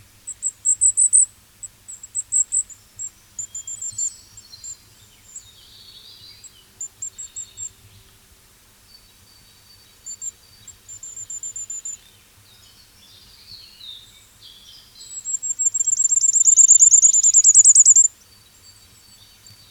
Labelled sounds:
Common Firecrest (Regulus ignicapilla)